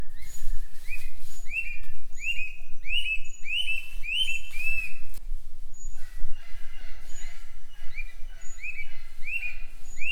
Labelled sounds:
Bright-rumped Attila (Attila spadiceus)
- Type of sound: song
- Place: Sinai, Darién Province, Panama
- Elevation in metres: 60
- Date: 2019-02-12 11:07
- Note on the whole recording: Edited to delete sounds of people walking by on the trail